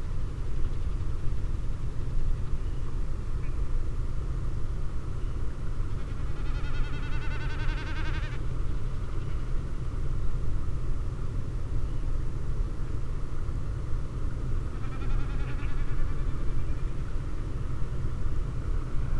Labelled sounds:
Common Snipe (Gallinago gallinago)
- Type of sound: flight call